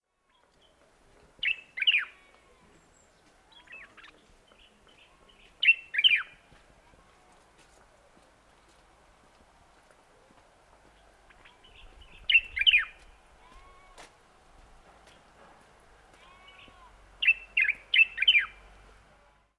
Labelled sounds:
Common Bulbul (Pycnonotus barbatus)
- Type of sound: call
- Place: Imlil, Al Haouz, Marrakech-Tensift-Al Haouz, Morocco
- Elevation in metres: 1700
- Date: 2015-12-14 15:00
- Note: Small group by roadside, calling from dense shrubbery